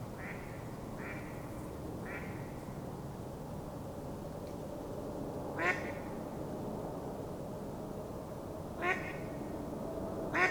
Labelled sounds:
Mallard (Anas platyrhynchos)
- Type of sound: call